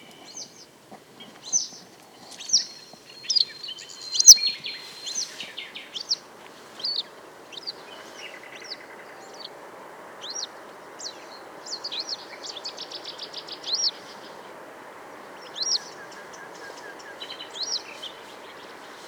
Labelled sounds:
Western Yellow Wagtail (Motacilla flava)
- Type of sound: flight call
- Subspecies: iberiae
- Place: Vauvert, Gard, Languedoc-Roussillon, France
- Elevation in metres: 0
- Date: 2018-04-22 16:00